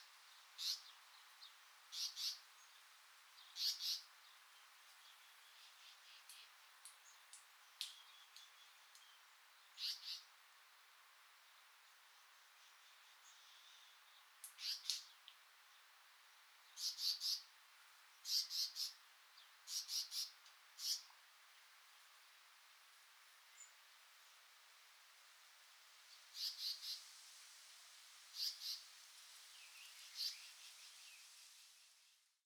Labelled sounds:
Indian Paradise Flycatcher (Terpsiphone paradisi)
- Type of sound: call